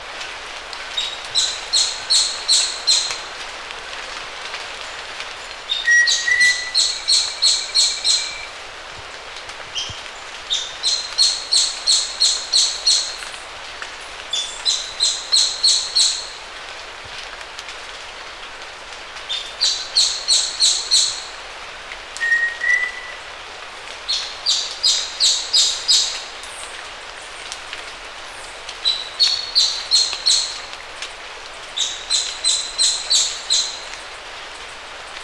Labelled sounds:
Streak-capped Treehunter (Thripadectes virgaticeps)
- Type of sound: song
- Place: Mindo Loma, Pichincha, Ecuador
- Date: 2006-02-26 08:00
- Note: (Archiv. tape 195 side A track 44 seq. A)